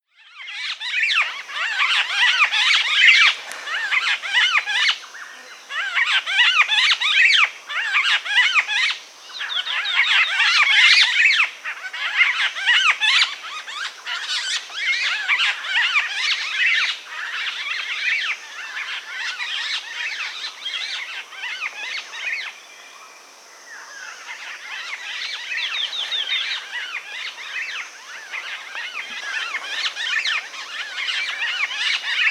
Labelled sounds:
Large Cuckooshrike (Coracina macei)
- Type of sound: duet, song
- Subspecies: siamensis
- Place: Doi Lang West Slope, Doi Pha Hom Pok National Park, Fang, Chiang Mai, Thailand
- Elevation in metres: 1700
- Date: 2023-04-11 08:14